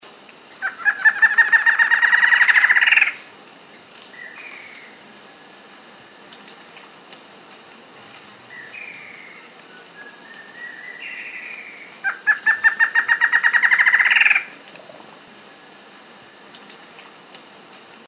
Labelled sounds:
Bolivian Slaty Antshrike (Thamnophilus sticturus)
- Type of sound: song
- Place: El Refugio Huanchaca, Santa Cruz, Bolivia
- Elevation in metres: 200
- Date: 2005-05-03
- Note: For the first phrase, a pair sings together